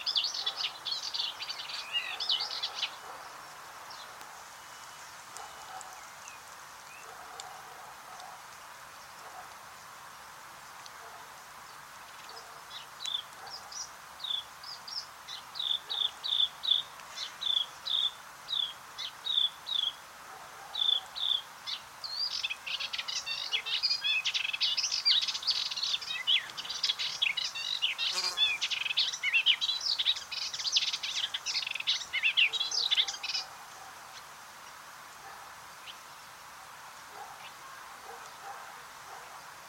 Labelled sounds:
Melodious Warbler (Hippolais polyglotta)
- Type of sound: song